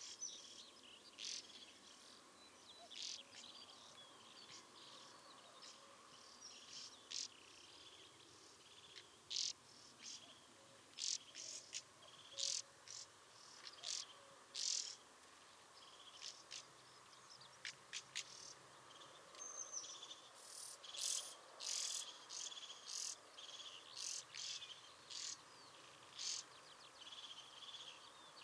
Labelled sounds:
European Stonechat (Saxicola rubicola)
- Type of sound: call